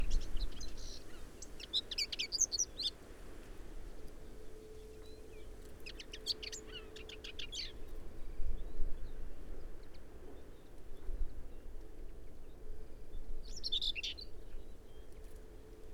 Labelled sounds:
Common Whitethroat (Curruca communis)
- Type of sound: song
- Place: Ryedale District (near Helperthorpe), North Yorkshire, England, United Kingdom
- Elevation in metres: 80
- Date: 2017-04-25 06:06